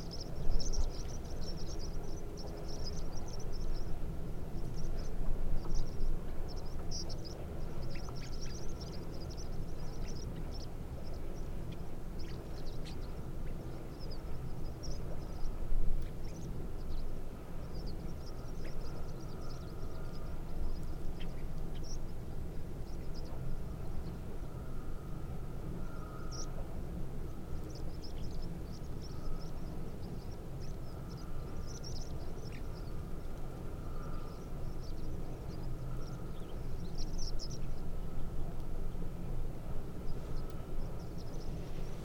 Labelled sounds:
Grey-crowned Rosy Finch (Leucosticte tephrocotis)